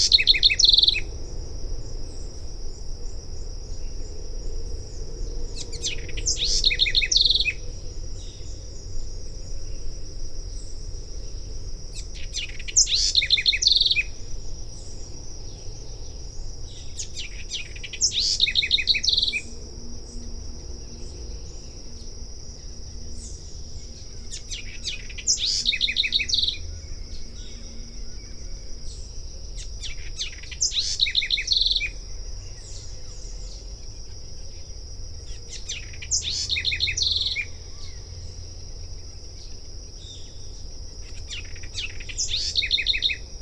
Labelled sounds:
House Wren (Troglodytes aedon)
- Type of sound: song